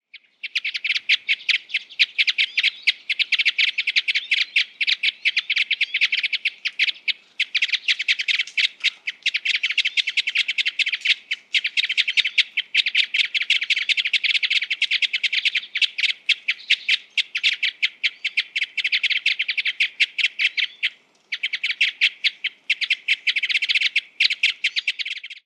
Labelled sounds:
Parrot Crossbill (Loxia pytyopsittacus)
- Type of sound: excitement call
- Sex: female, male
- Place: Norum, Robertsfors Ö, Robertsfors Municipality, Västerbottens län, Sweden
- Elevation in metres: 0
- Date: 2023-10-17 08:30
- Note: SNR 53dB (ISO/ITU). Call type N21